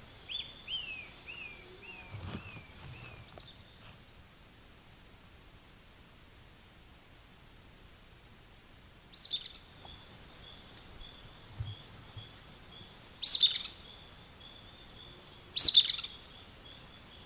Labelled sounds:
Golden-crowned Flycatcher (Myiodynastes chrysocephalus)